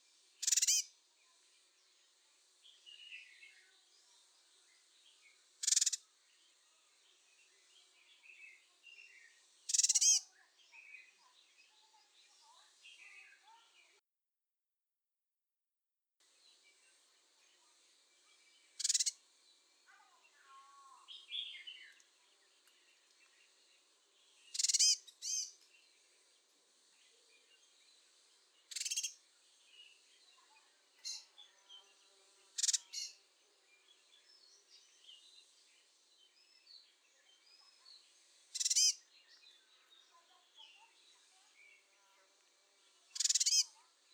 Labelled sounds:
White-bellied Erpornis (Erpornis zantholeuca)
- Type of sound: call